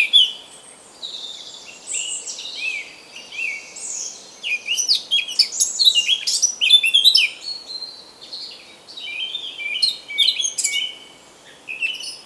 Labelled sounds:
Eurasian Blackcap (Sylvia atricapilla)
- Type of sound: song